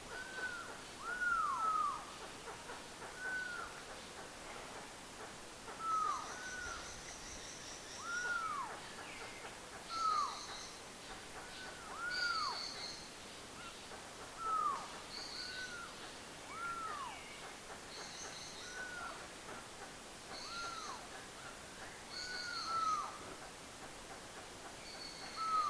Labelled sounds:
Bar-tailed Trogon (Apaloderma vittatum)
- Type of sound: call
- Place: Dibililo camp, Mafwemiro forest, Mpwapwa, Dodoma Region, Tanzania
- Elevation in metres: 1972
- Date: 2019-06-06 17:50